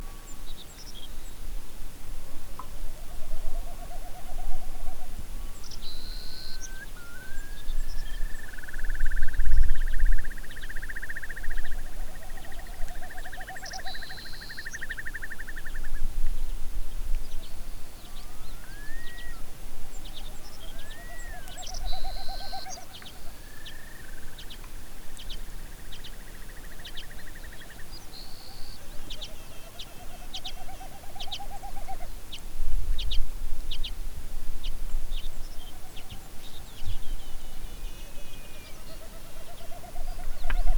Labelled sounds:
Arctic Redpoll (Acanthis hornemanni)
- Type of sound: flight call
- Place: Allen Creek, United States
- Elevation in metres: 15
- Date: 2011-06-06 23:00